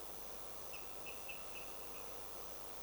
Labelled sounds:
Water Rail (Rallus aquaticus)
- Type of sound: flight call, nocturnal flight call
- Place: Hov, Uppsala, Uppsala län, Sweden
- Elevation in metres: 30
- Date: 2020-04-07 23:30